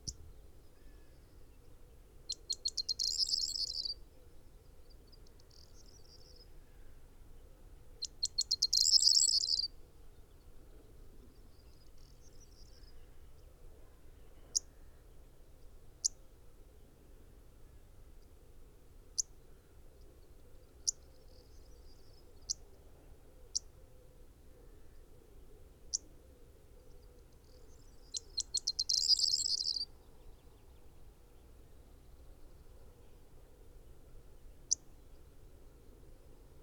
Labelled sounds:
Corn Bunting (Emberiza calandra)